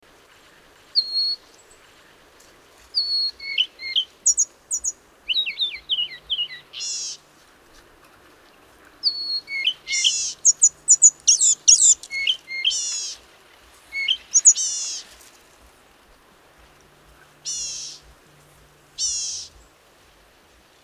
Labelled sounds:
Blue-grey Gnatcatcher (Polioptila caerulea)
- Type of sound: call, song
- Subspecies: caesiogaster
- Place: Lucayan Estates, West Grand Bahama, Bahamas
- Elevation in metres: 10
- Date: 2016-05-16 17:15
- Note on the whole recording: song and calls from a pair of birds moving low in dense palmetto under open pine forest